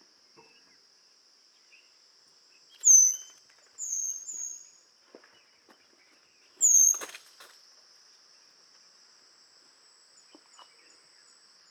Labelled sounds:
Blue Whistling Thrush (Myophonus caeruleus)
- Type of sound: call